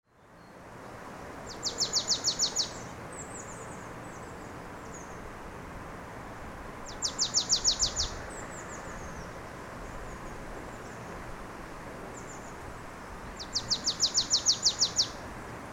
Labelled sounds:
Marsh Tit (Poecile palustris)
- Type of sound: song
- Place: Nooterhof, Zwolle, Overijssel, Netherlands
- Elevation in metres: 4
- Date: 2014-01-01 12:05